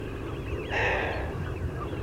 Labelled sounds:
Eurasian Wigeon (Mareca penelope)
- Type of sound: call
- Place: Montfoort, Montfoort, Utrecht, Netherlands
- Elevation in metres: 0
- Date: 2021-01-16 10:20